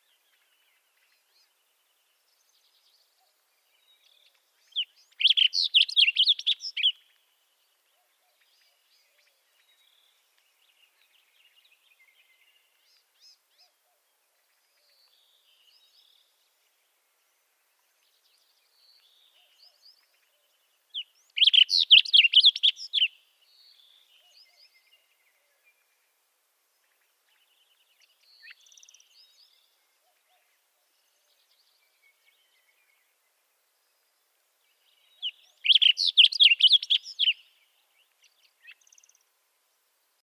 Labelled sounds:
Blue Grosbeak (Passerina caerulea)
- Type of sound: song